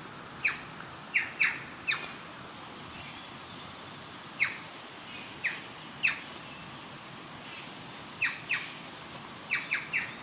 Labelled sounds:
Black-chested Jay (Cyanocorax affinis)
- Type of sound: alarm call